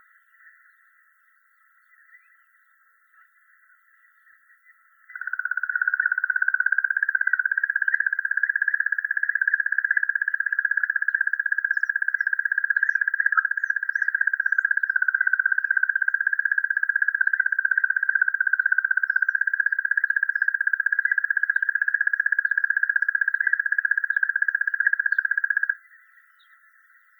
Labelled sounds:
Crested Barbet (Trachyphonus vaillantii)
- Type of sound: song
- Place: Lichtenburg, Ngaka Modiri Molema, North West, South Africa
- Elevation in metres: 1500
- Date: 2018-12-01 04:30
- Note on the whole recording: Wind noise removed